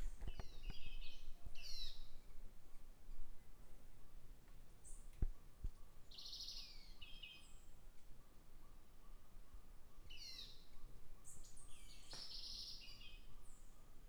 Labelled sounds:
Orange-bellied Euphonia (Euphonia xanthogaster)
- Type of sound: call
- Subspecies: chocoensis
- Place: Reserva Intillacta, Ecuador
- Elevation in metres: 1800
- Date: 2016-11-20 07:30
- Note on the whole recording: Subspecies assigned by distribution